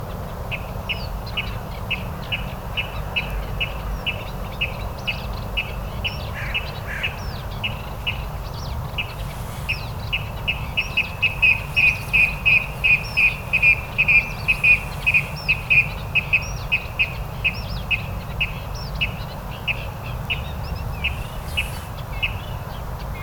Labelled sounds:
Water Rail (Rallus aquaticus)
- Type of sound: song
- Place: Snötippen, Gävle, Gävleborgs län, Sweden
- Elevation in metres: 0
- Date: 2021-05-24 21:30